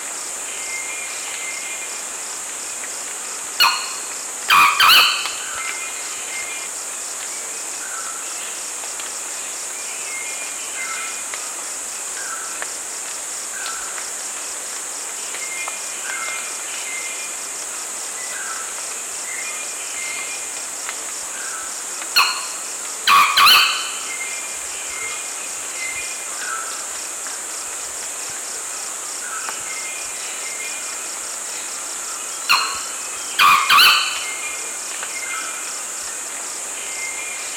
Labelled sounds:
Sri Lanka Junglefowl (Gallus lafayettii)
- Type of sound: song
- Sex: male
- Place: Thurusevana Road, Ratnapura, Sabaragamuwa Province, Sri Lanka
- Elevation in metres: 320
- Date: 2007-03-04 08:00
- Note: One male on steep slope in dense forest along trail above Koskulana Ganga river